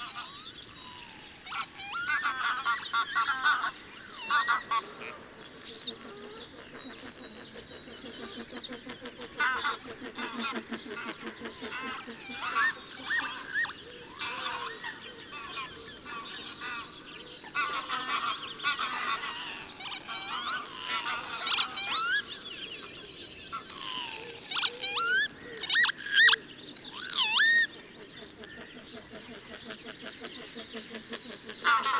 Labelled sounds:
Northern Lapwing (Vanellus vanellus)
- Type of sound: song